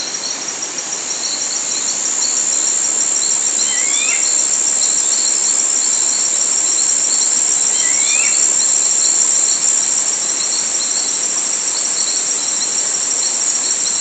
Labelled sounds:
Spectacled Thrush (Turdus nudigenis)
- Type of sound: call